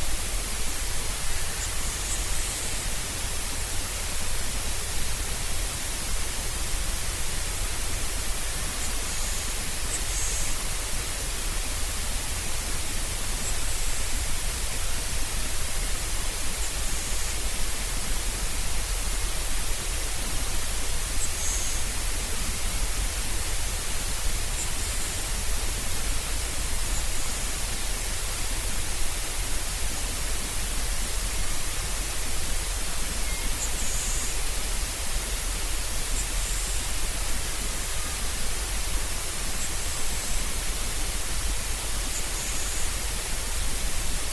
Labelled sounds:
LeConte's Sparrow (Ammospiza leconteii)
- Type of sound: song